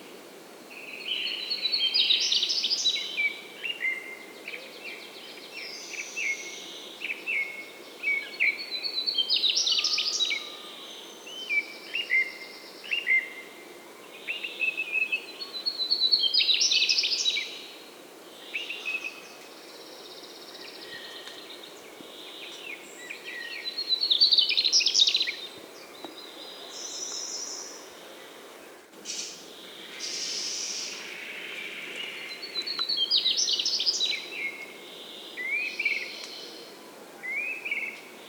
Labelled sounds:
Mugimaki Flycatcher (Ficedula mugimaki)
- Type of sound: song